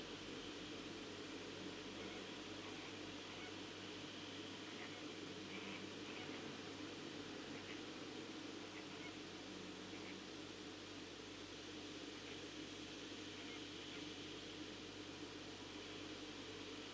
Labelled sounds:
Greater Flamingo (Phoenicopterus roseus)
- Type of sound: flight call
- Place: Plaça Vila VNG - Catalunya, Spain
- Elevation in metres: 20
- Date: 2020-04-04 03:33